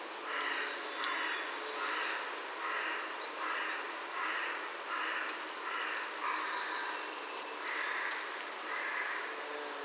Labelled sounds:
Carrion Crow (Corvus corone)
- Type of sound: call
- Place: Baikal Ringing Station, Tankhoy, Irkutsk, Russian Federation
- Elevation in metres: 440
- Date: 2018-05-17 12:10